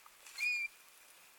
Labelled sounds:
European Golden Plover (Pluvialis apricaria)
- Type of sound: alarm call
- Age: adult
- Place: Loukhsky District, Kareliya Republits, Russian Federation
- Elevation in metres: 40
- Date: 2019-07-10 17:10
- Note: exciting bird on the bog, windy